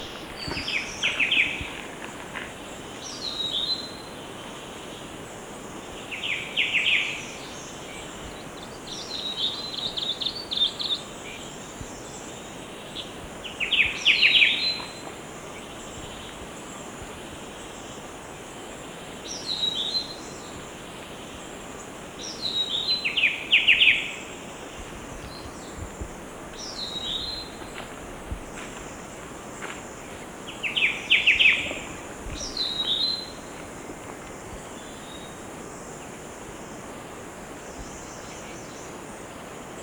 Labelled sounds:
Blyth's Shrike-babbler (Pteruthius aeralatus)
- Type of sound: song
- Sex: male
- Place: Bach Ma National Park, Vietnam
- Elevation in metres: 1000
- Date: 2000-04-27